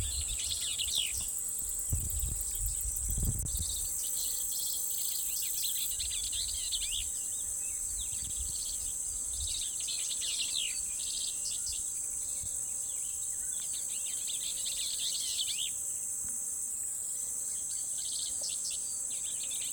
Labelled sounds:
Bell's Vireo (Vireo bellii)
- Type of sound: song
- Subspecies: bellii
- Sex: male
- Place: 4 (near Mansfield), Red River Parish, Louisiana, United States
- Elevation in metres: 40
- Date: 2015-06-28 10:05
- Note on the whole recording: Breeding. Shortly after xc276716. While still attempting recordings of males 3,4,and 5, I was fairly certain of hearing a 6th male singing distantly to the southwest. We hopped in Dot's car and quickly arrived there with the bird still singing to get this. Willow Flycatcher male # 3 can be heard giving "creet" calls fairly close by to southeast at 43 sec's